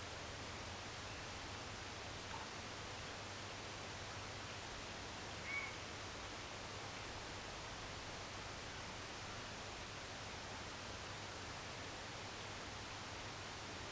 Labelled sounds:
Grey Heron (Ardea cinerea)
- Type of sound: nocturnal flight call